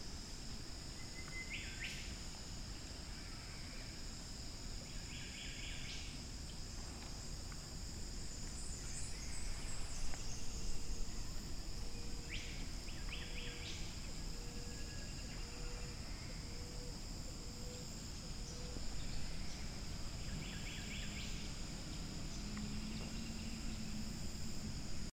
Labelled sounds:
Australian Golden Whistler (Pachycephala pectoralis)
- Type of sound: song